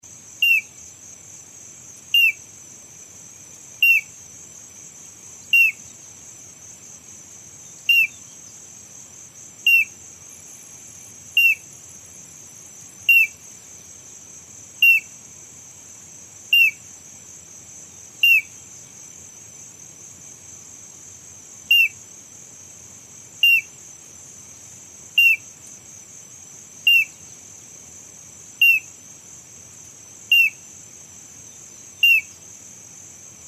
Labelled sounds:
Collared Crescentchest (Melanopareia torquata)
- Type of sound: song
- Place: Patrocínio, Minas Gerais State, Brazil
- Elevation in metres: 950
- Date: 2011-03-06 16:30